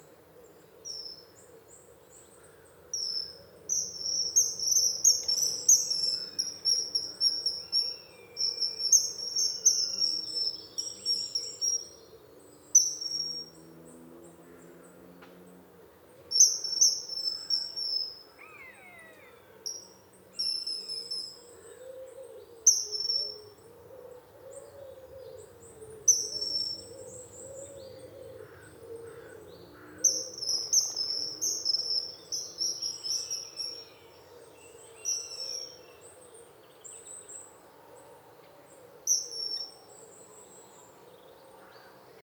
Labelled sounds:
Common Kingfisher (Alcedo atthis)
- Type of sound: call
- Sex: female, male
- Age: adult
- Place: Wheldrake Ings NR, York, England, United Kingdom
- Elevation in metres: 10
- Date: 2022-08-07 07:00
- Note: calls pair near nest; HPF 400Hz for traffic